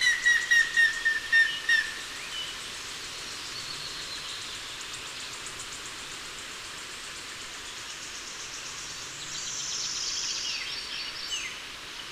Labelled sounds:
Grey-headed Woodpecker (Picus canus)
- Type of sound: song